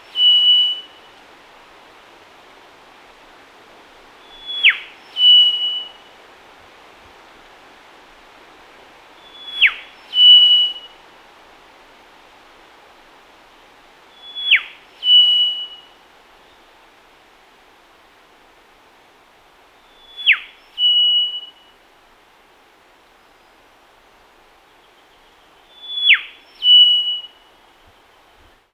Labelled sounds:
Olive Whistler (Pachycephala olivacea)
- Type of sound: song